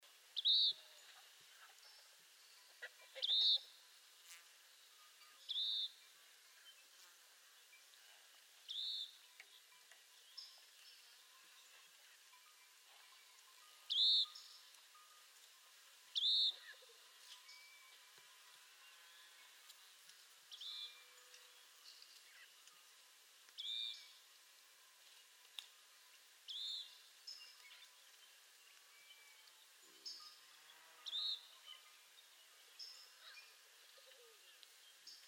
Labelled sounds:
Western Wood Pewee (Contopus sordidulus)
- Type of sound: call
- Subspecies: veliei
- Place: Rancho Santa Barbara, Sonora, Mexico
- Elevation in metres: 1200
- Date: 2018-05-11 18:48